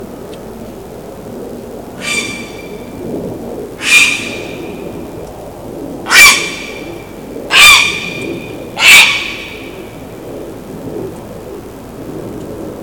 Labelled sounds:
Grey Heron (Ardea cinerea)
- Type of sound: nocturnal flight call
- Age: adult
- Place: Great Britain (near Highbridge), Somerset, England, United Kingdom
- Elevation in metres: 10
- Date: 2022-09-23 01:12
- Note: My clearest ever nocturnal flight recording of a Grey Heron